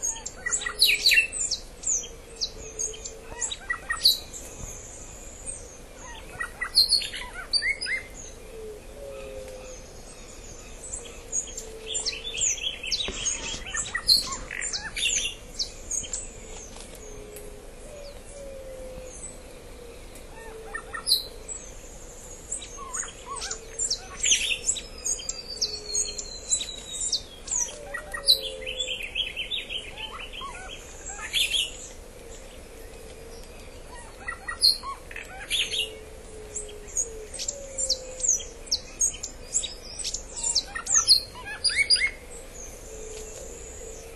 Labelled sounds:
Golden-winged Cacique (Cacicus chrysopterus)
- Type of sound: song